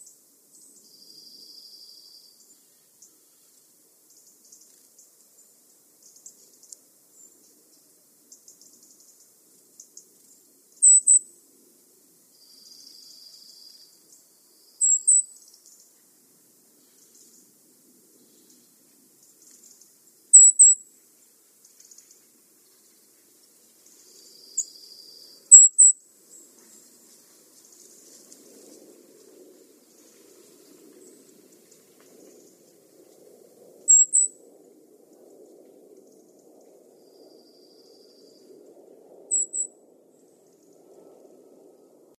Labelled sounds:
Common Firecrest (Regulus ignicapilla)
- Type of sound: call